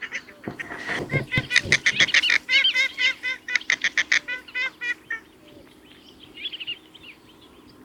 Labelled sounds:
Western Swamphen (Porphyrio porphyrio)
- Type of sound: call, chatter
- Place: Vauvert, Gard, Occitanie, France
- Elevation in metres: 0
- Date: 2017-07-29 08:00